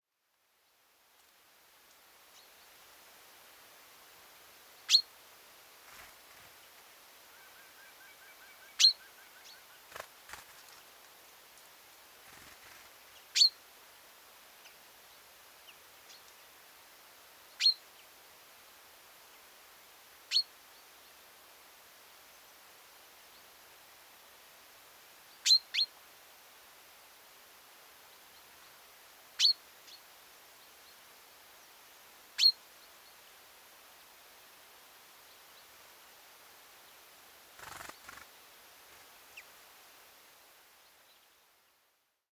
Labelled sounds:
Common Chaffinch (Fringilla coelebs)
- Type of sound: call, flight call
- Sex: female
- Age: adult
- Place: Valle del Guadiato (near Villaviciosa de Córdoba), Córdoba, Andalucía, Spain
- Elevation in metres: 320
- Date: 2023-12-22
- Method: in the hand